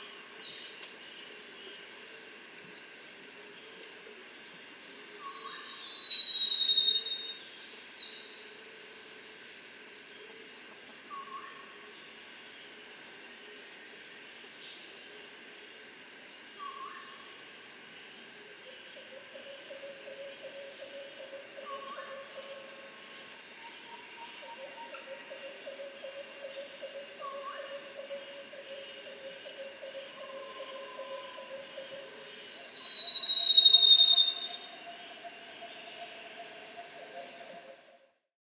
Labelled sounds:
Grey-throated Babbler (Stachyris nigriceps)
- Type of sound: song